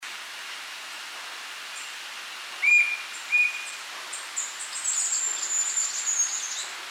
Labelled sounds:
Brown-banded Antpitta (Grallaria milleri)
- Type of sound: song
- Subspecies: milleri
- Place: Hacienda Las Cruces, area La Ceja-Toche, Mpio Ibague, Tolima, Colombia
- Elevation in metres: 2500
- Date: 1998-06-18 08:46